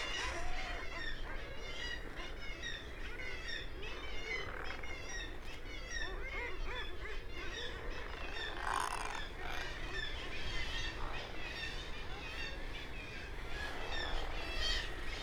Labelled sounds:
Razorbill (Alca torda)
- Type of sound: call